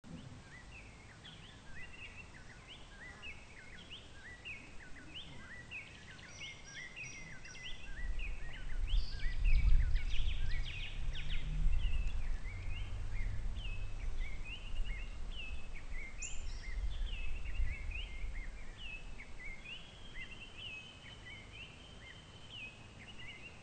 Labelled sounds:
Yellow-tailed Oriole (Icterus mesomelas)
- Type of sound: song
- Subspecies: taczanowskii
- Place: Loja, Ecuador
- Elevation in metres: 480
- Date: 2014-04-22 09:00